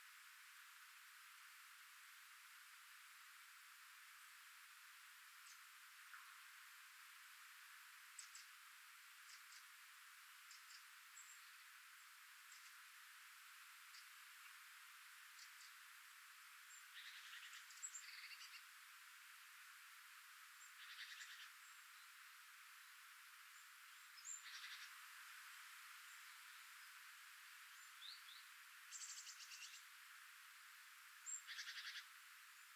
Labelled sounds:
Great Tit (Parus major)